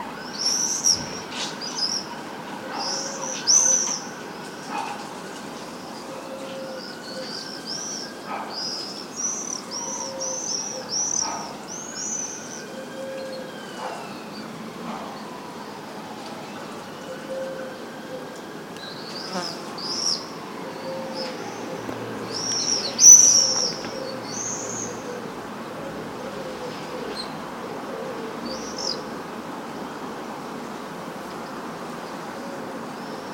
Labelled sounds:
Common Swift (Apus apus)
- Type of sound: call